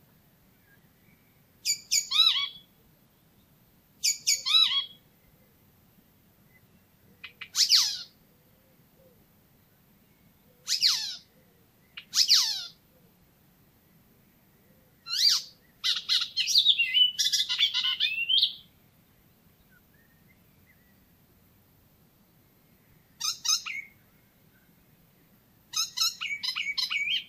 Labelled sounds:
Icterine Warbler (Hippolais icterina)
- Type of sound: song